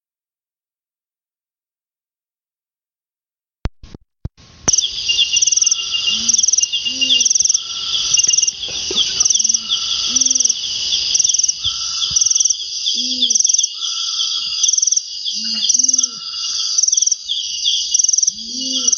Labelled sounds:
Rufous Fishing Owl (Scotopelia ussheri)
- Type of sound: call
- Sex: female, male
- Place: Bangolo, Dix-Huit Montagnes; SW corner of Mt Peko National Park, Ivory Coast
- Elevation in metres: 280
- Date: 2001-02-24 19:00